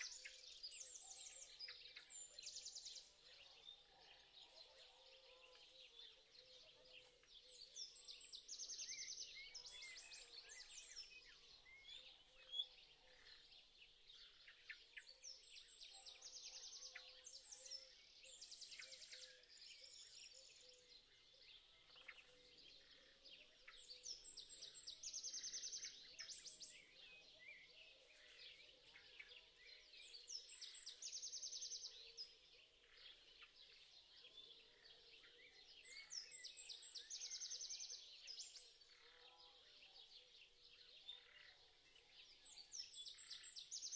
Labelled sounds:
Common Blackbird (Turdus merula)